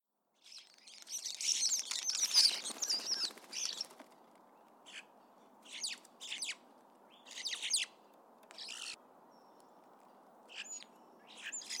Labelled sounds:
Common Starling (Sturnus vulgaris)
- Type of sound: call
- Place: Basildon District (near Billericay), Essex, England, United Kingdom
- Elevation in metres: 90
- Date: 2016-12-11 10:00
- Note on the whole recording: Birds recorded coming to a feeder